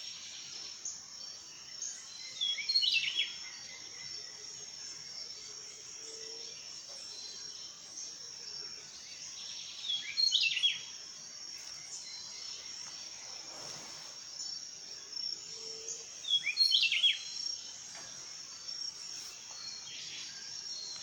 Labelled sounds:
Rufous-breasted Wren (Pheugopedius rutilus)
- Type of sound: song